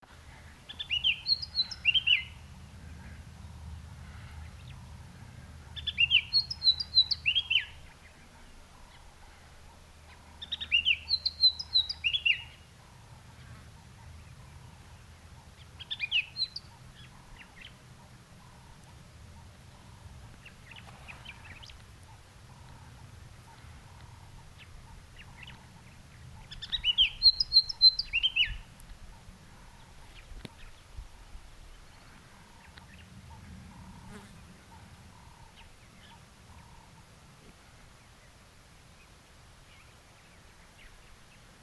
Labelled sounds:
Chestnut-vented Warbler (Curruca subcoerulea)
- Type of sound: call
- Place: Biddulphsberg, Senekal, Free State, South Africa
- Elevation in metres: 1600
- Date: 2019-09-11 13:30